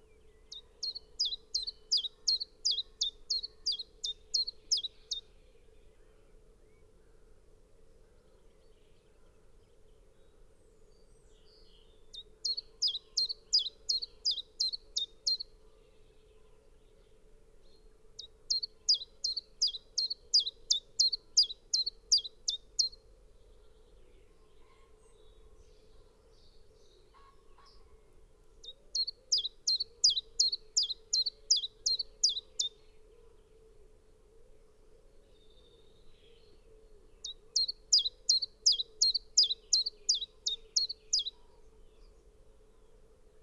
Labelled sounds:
Common Chiffchaff (Phylloscopus collybita)
- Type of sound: song